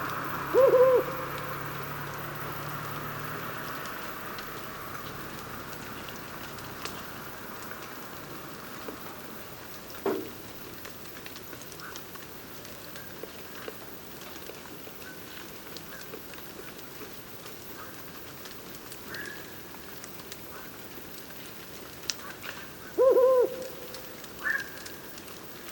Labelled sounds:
Himalayan Owl (Strix nivicolum)
- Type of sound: call
- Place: Jade Mt., Taiwan
- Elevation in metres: 2600
- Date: 2020-10-09 22:00